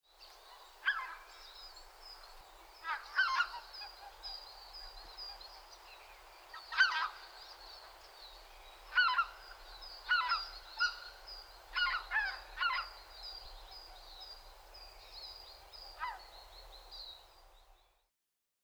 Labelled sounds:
Greater White-fronted Goose (Anser albifrons)
- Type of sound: flight call
- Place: Gmina Lipowiec Kościelny, mławski, mazowieckie, Poland
- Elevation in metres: 170
- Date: 2017-03-10 08:00